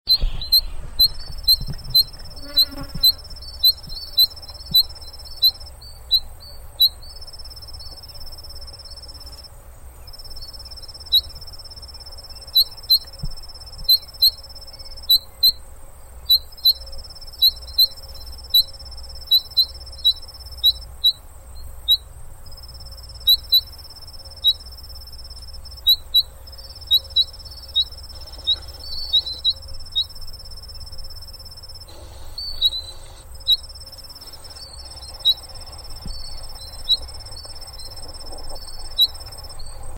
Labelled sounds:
Dwarf Tinamou (Taoniscus nanus)
- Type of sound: song
- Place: Cristalina, Goiás, Brazil
- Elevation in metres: 980
- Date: 2009-09-13 07:40
- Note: Canto de um indivíduo isolando dentro de fragmento de cerrado antropizado - Córrego Cristal